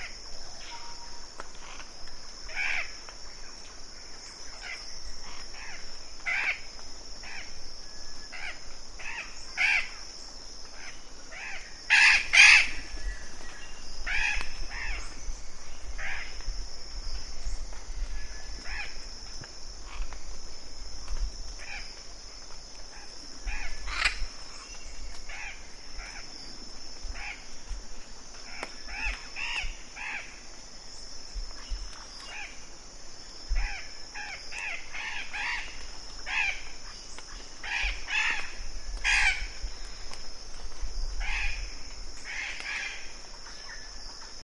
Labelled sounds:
Blue-headed Macaw (Primolius couloni)
- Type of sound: call